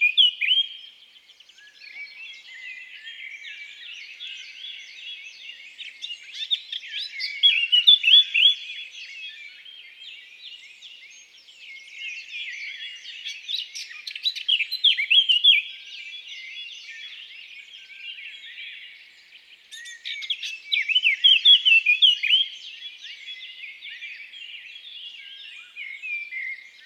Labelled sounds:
Eurasian Blackcap (Sylvia atricapilla)
- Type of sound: song